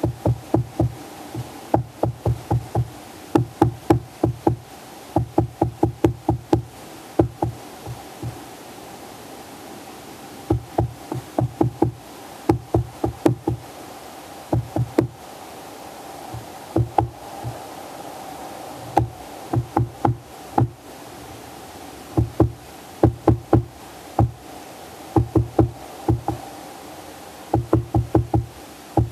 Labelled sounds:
Black Woodpecker (Dryocopus martius)
- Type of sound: drumming